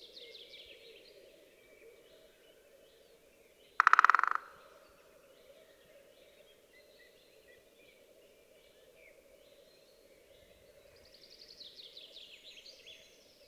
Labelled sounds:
Great Spotted Woodpecker (Dendrocopos major)
- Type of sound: drumming